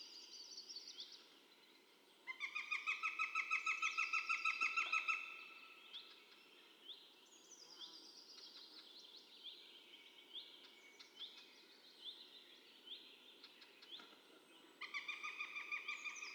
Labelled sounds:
Northern Goshawk (Accipiter gentilis)
- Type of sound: call